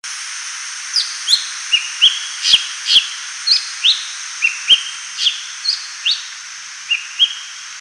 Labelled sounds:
Ashy Drongo (Dicrurus leucophaeus)
- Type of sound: song
- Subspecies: leucophaeus
- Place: Gunung Halimun National Park, Java, Indonesia
- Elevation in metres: 1000
- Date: 2009-06-05 16:00